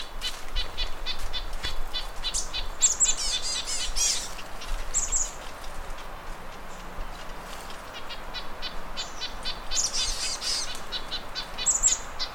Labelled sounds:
Red-breasted Nuthatch (Sitta canadensis)